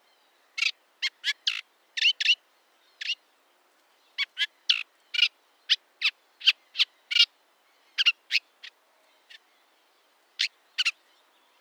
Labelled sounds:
Eurasian Reed Warbler (Acrocephalus scirpaceus)
- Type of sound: song